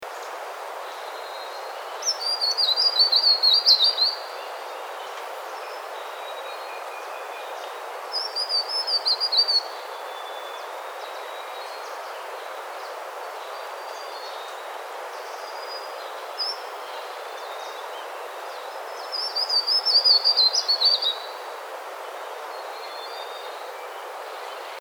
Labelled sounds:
Verditer Flycatcher (Eumyias thalassinus)
- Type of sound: song
- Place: Mishmi Hills, nr Tawarigaon (1), Arunachal Pradesh, India
- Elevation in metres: 900
- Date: 2013-04-12 13:37